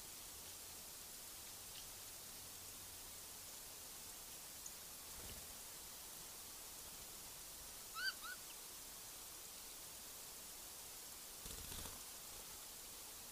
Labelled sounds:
Fieldfare (Turdus pilaris)